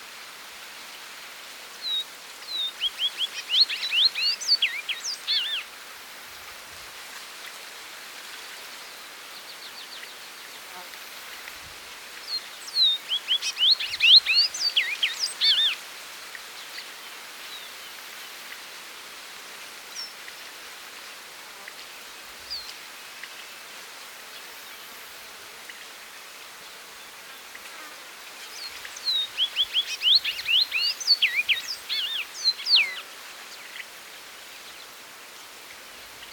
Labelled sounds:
Great-billed Seed Finch (Sporophila maximiliani)
- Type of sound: song